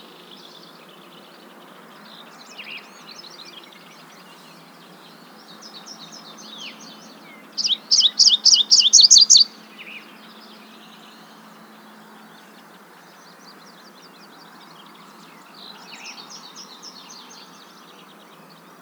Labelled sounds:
MacGillivray's Warbler (Geothlypis tolmiei)
- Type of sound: song